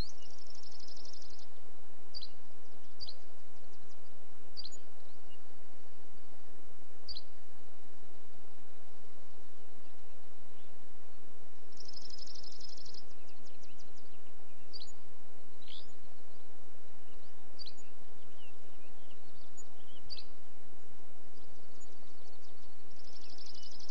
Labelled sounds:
American Dusky Flycatcher (Empidonax oberholseri)
- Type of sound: song